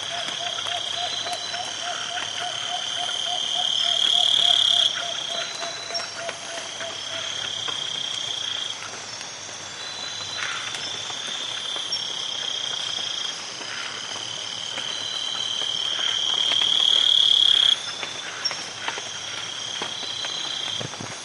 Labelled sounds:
Tawny-bellied Screech Owl (Megascops watsonii)
- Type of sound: song